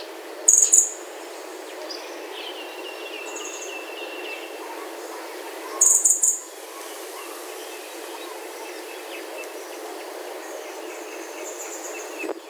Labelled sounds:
Red Fody (Foudia madagascariensis)